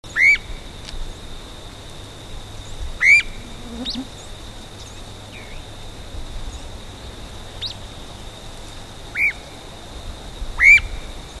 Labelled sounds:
Streamer-tailed Tyrant (Gubernetes yetapa)
- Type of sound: call
- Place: Paraguay Aguará Ñu, Canindeyú, Paraguay
- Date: 1997-07-27